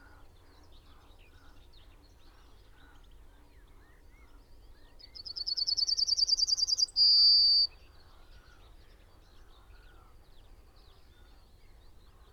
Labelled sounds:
Yellowhammer (Emberiza citrinella)
- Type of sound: song